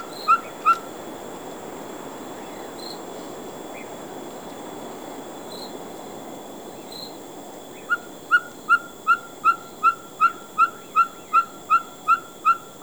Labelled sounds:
Ferruginous Pygmy Owl (Glaucidium brasilianum)
- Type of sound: call